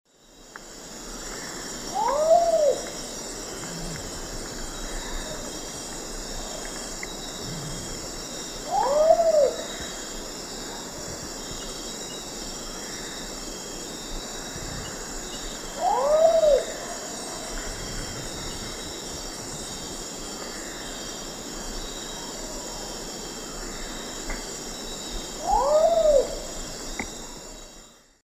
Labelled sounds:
Long-tailed Potoo (Nyctibius aethereus)
- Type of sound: song
- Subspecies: longicaudatus
- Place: Napo: ‘Jatun Sacha Biological Station’ area, right bank of Río Napo, Ecuador
- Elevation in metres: 400
- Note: Moore et al. 2013: Bird Sounds of Ecuador DVD. 2 birds